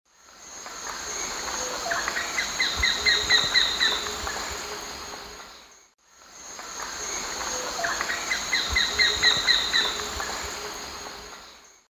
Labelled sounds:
Red-stained Woodpecker (Veniliornis affinis)
- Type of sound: call
- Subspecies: hilaris
- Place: Sucumbíos: 'La Selva Jungle Lodge', n bank Río Napo, Ecuador
- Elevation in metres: 220
- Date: 1995-02-09